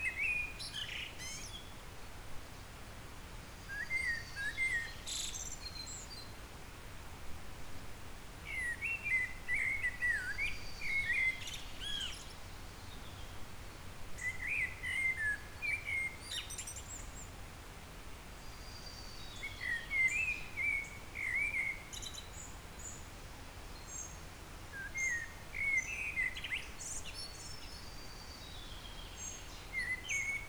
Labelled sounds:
Common Blackbird (Turdus merula)
- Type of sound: song